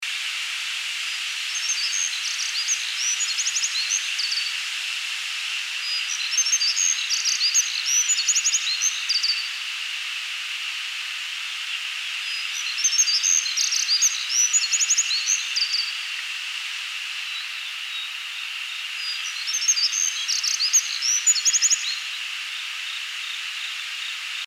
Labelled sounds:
Eurasian Wren (Troglodytes troglodytes)
- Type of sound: song
- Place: near Jianning Sanming, Fujian China, China
- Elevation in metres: 1100
- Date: 2016-05-12 11:00